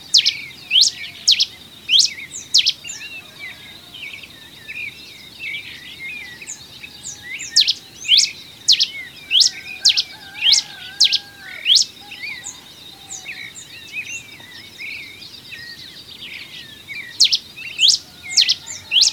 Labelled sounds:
Red Pileated Finch (Coryphospingus cucullatus)
- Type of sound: song